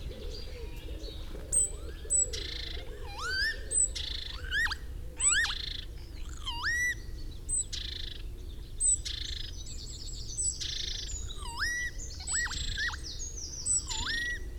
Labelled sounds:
Northern Lapwing (Vanellus vanellus)